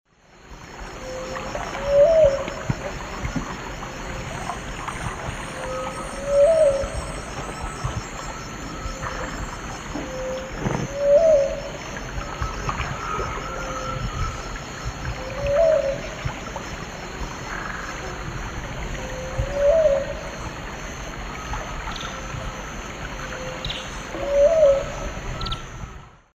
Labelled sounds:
Grey-fronted Dove (Leptotila rufaxilla)
- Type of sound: song
- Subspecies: dubusi
- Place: Orellana: 'Maxus' road km 52 (Río Tiputini bridge), Ecuador
- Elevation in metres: 240